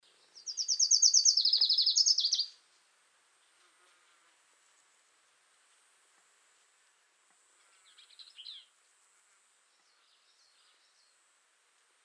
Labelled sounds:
Lucy's Warbler (Leiothlypis luciae)
- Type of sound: song
- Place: San Bernardino National Wildlife Refuge, Cochise County, Arizona, United States
- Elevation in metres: 1100
- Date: 2015-06-07 10:22
- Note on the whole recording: singing from about 2m up inside a mesquite thicket; an interesting up and down pitch pattern to this individual